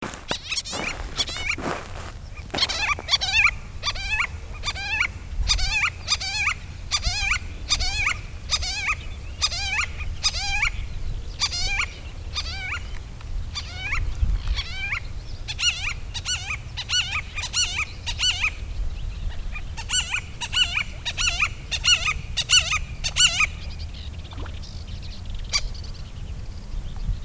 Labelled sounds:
White-tailed Lapwing (Vanellus leucurus)
- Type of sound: flight call
- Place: Karaulbazar District, Bukhara Province, Uzbekistan
- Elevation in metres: 220
- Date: 2014-05-08 08:30